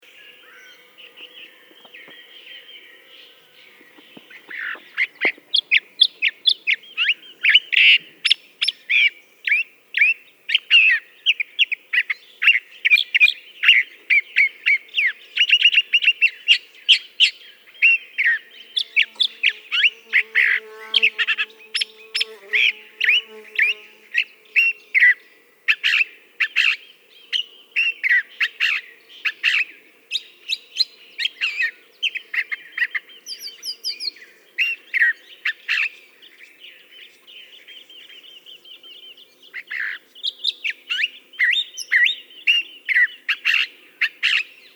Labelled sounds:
California Thrasher (Toxostoma redivivum)
- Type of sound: song
- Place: Rattlesnake Rd, El Dorado County, California, United States
- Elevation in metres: 340
- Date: 2024-02-16 7:37